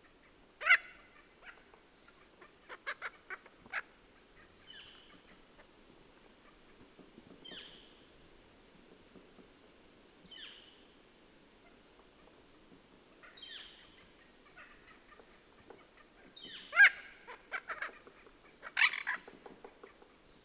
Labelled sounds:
Thick-billed Parrot (Rhynchopsitta pachyrhyncha)
- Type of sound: call